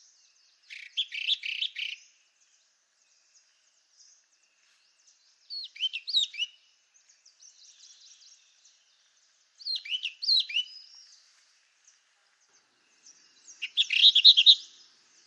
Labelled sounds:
Firethroat (Calliope pectardens)
- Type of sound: song